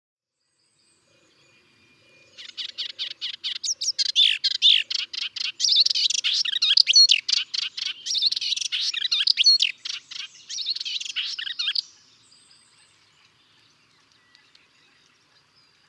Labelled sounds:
Melodious Warbler (Hippolais polyglotta)
- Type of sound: song
- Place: Villars-les-Dombes, Ain, Rhône-Alpes, France
- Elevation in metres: 280
- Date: 2011-05-21